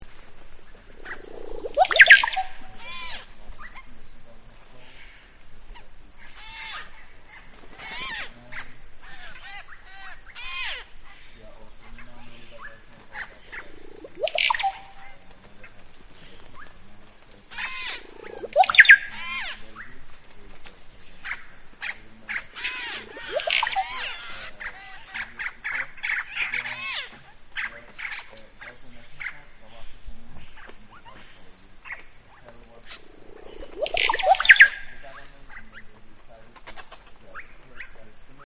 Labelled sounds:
Russet-backed Oropendola (Psarocolius angustifrons)
- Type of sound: call, song
- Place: Manu Learning Center, Madre de Dios, Peru
- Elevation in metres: 500
- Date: 2011-06-25 15:55